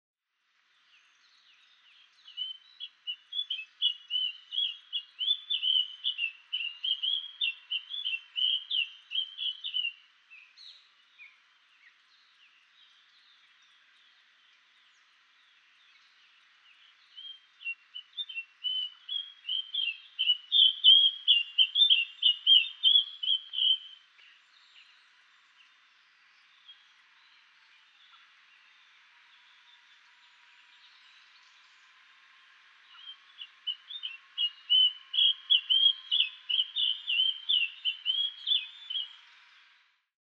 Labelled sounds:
Nilgiri Flycatcher (Eumyias albicaudatus)
- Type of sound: song
- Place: Deshadan Mountain Resort, Munnar, Idukki County, Kerala, India
- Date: 2017-04-15 16:00